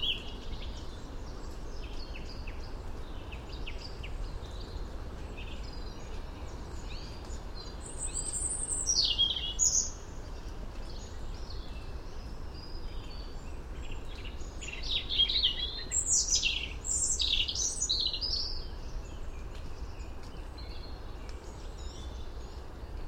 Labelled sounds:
European Robin (Erithacus rubecula)
- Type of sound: song